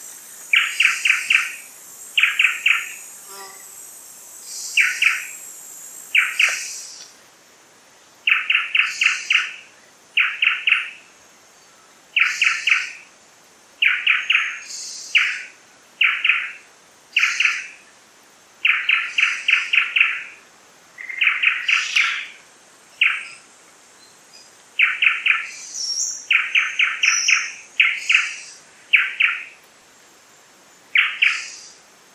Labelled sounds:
Blue-backed Manakin (Chiroxiphia pareola)
- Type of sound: call
- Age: adult
- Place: ESEC de Murici, Murici-AL, Alagoas, Brazil
- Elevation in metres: 600
- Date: 2022-01-11 8:04